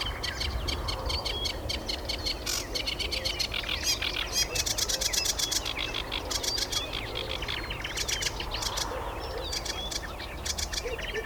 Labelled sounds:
Sedge Warbler (Acrocephalus schoenobaenus)
- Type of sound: song